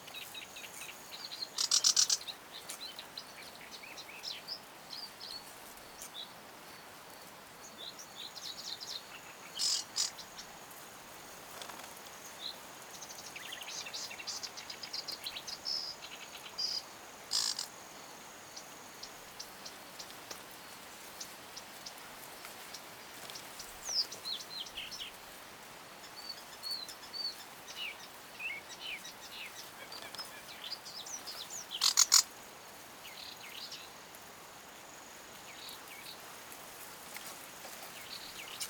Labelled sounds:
Paddyfield Warbler (Acrocephalus agricola)